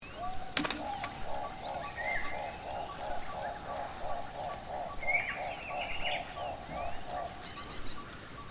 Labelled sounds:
Guinea Turaco (Tauraco persa)
- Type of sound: song
- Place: Mbam et Djerem National Park, main forest transect, ecotone savanna-forest, Cameroon
- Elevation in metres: 800
- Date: 2019-03-06 08:00
- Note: I observed a small flock on canopy on forest edge doing vocalizations while they fed on fruits. Recording distance was 25 meters